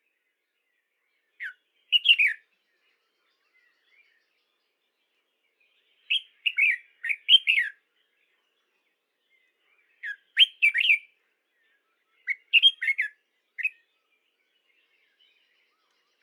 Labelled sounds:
Red-whiskered Bulbul (Pycnonotus jocosus)
- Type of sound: song
- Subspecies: jocosus
- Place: Pak Sha O, Sai Kung District, New Territories, Hong Kong, China
- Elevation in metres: 70
- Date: 2019-05-02 06:00